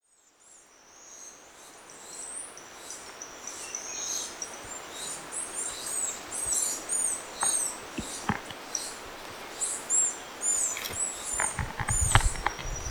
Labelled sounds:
Glistening-green Tanager (Chlorochrysa phoenicotis)
- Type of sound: song
- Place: Reserva Natural río Ñambí, Vereda el Barro, Altaquer, Barbacoas, Nariño., Colombia
- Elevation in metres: 1300
- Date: 2014-01-20 10:56